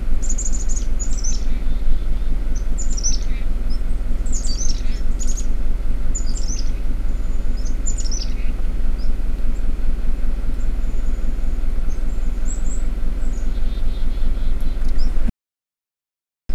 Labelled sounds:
Black-capped Chickadee (Poecile atricapillus)
- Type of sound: call